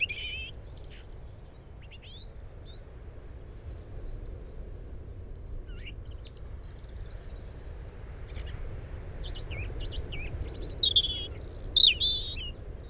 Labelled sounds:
European Robin (Erithacus rubecula)
- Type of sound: song